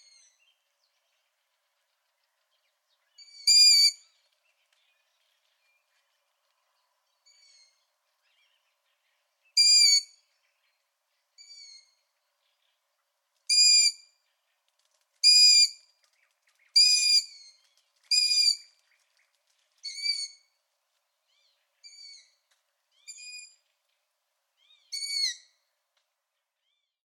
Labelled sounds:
Long-eared Owl (Asio otus)
- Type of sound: begging call